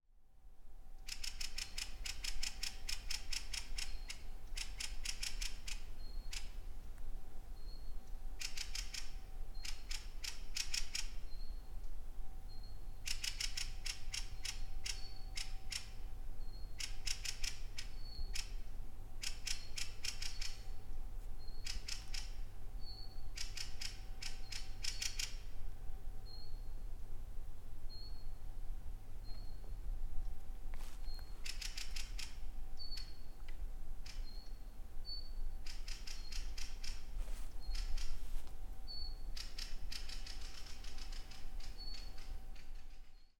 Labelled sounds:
Fieldfare (Turdus pilaris)
- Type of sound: alarm call, call
- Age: adult
- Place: Shchuchinskiy, Burabay District, Akmola Province, Kazakhstan
- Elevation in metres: 400
- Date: 2022-07-10 07:00
- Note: Angry chuckling calls of adult given as barely fledged young nearby in long grass